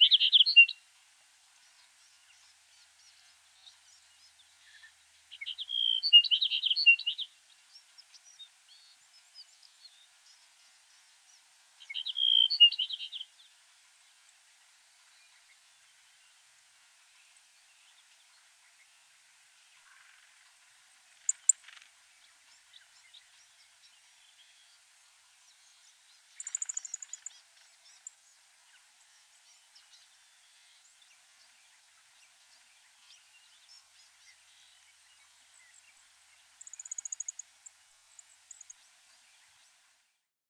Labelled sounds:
Sagebrush Sparrow (Artemisiospiza nevadensis)